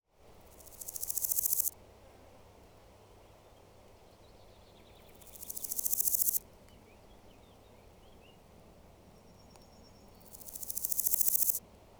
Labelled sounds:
Chrysochraon dispar
- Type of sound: calling song
- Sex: male
- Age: adult
- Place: Barre, Tarn, Occitanie, France
- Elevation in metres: 900
- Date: 2023-06-29 11:55
- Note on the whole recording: High-pass filtered. sd702 + pro mini parabolic + vxlr pro + em258 module